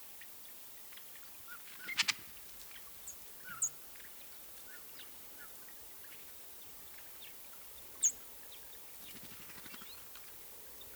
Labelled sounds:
American Tree Sparrow (Spizelloides arborea)
- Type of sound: call